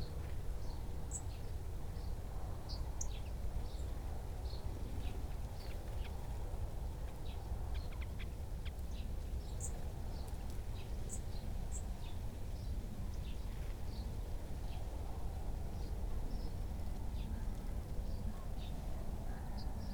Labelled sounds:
Brambling (Fringilla montifringilla)
- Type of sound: call